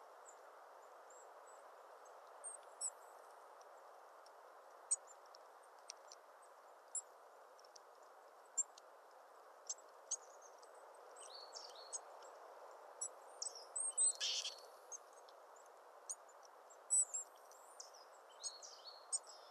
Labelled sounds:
Willow Tit (Poecile montanus)
- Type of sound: call